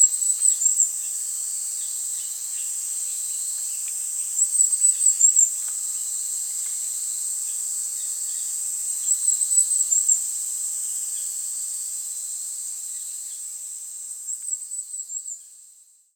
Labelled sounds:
Chestnut-crowned Warbler (Phylloscopus castaniceps)
- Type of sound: song